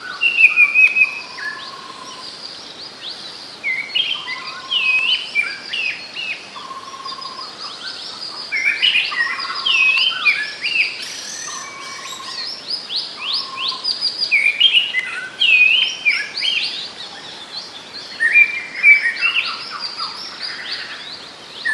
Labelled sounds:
Tickell's Thrush (Turdus unicolor)
- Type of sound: song
- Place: Bardia National Park, Churia Hill, Nepal
- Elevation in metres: 1050
- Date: 2015-05-16 18:30